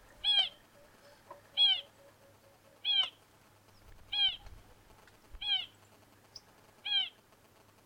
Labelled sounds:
Red-fronted Barbet (Tricholaema diademata)
- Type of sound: song
- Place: Olderikesi conservancy, Narok County, Kenya
- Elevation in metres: 1600
- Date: 2016-08-26 18:00